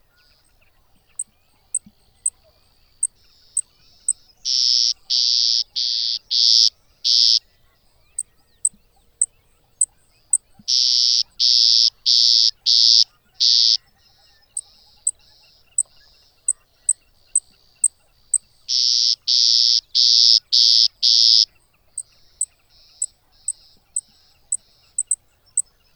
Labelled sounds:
Clay-colored Sparrow (Spizella pallida)